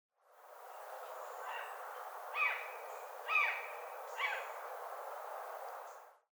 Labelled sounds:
Red-shouldered Hawk (Buteo lineatus)
- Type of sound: call
- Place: Oak Hammock Trail, Merritt Island NWR, Brevard County, Florida, United States
- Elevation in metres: 0
- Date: 2013-09-25 08:21